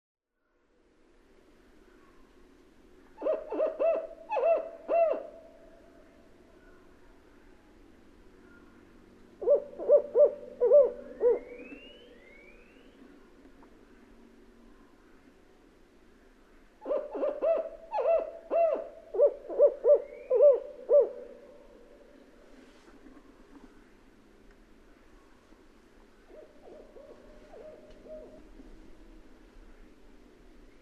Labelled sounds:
Fulvous Owl (Strix fulvescens)
- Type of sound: song
- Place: Rey Tepepul, Sololá, Guatemala
- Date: 2024-02-12 05:00